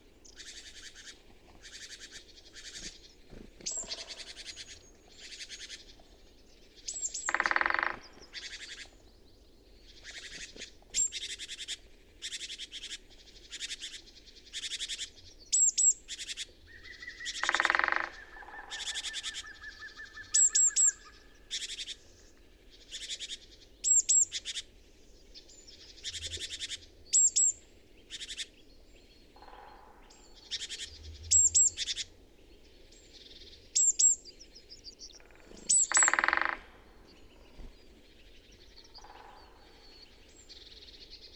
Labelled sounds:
Great Spotted Woodpecker (Dendrocopos major)
- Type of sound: drumming